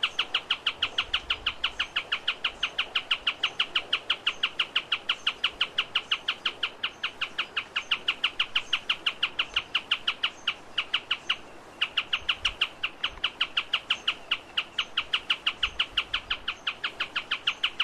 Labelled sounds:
White-crowned Tapaculo (Scytalopus atratus)
- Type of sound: song